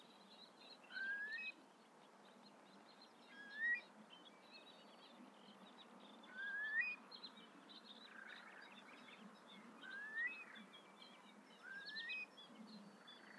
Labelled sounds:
Eurasian Curlew (Numenius arquata)
- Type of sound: call
- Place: Storkower Salzwiesen (near Storkow (Mark)), Brandenburg, Germany
- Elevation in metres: 40
- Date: 2020-05-13 06:37